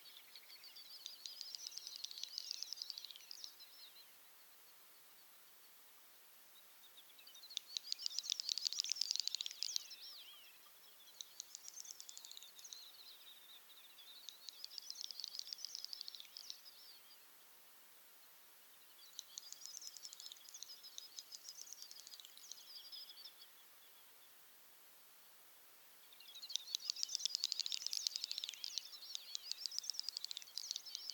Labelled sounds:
Great Snipe (Gallinago media)
- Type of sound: song